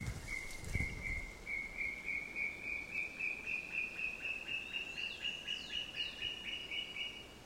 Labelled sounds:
Brown Tinamou (Crypturellus obsoletus)
- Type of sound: song
- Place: Estação Ecológica Mata Preta, Abelardo Luz, Santa Catarina, Brazil
- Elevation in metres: 900
- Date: 2012-11-09 07:30